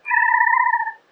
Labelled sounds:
Common Ostrich (Struthio camelus)
- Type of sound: call
- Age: juvenile
- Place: Valley Mills, Bosque County, Texas, United States
- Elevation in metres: 200
- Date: 2020-07-01 15:30
- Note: ~1 week ostrich in an indoor farm pen. Background noise has been reduced and vocalization has been normalized using Audacity. Data Associated with Chiappone et al., 2023